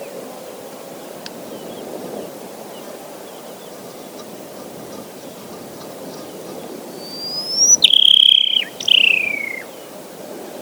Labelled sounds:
African Rock Pipit (Anthus crenatus)
- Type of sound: song